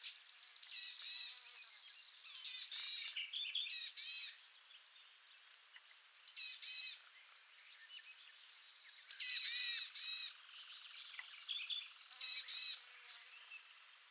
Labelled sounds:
Boreal Chickadee (Poecile hudsonicus)
- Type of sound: call